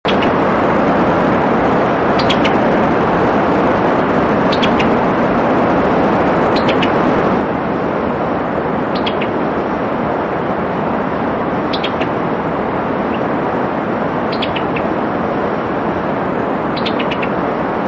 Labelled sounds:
Summer Tanager (Piranga rubra)
- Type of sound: call
- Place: Manu Road below San Pedro, Peru
- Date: 2003-11-09